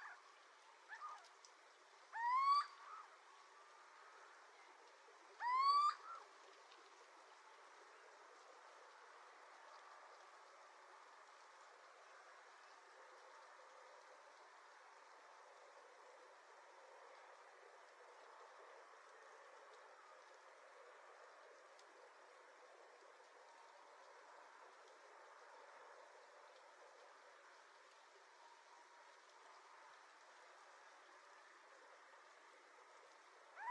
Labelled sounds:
Little Owl (Athene noctua)